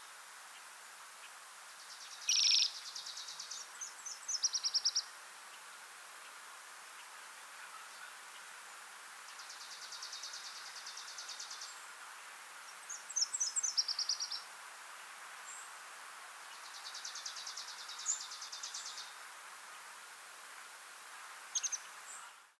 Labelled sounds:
Bohemian Waxwing (Bombycilla garrulus)
- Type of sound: call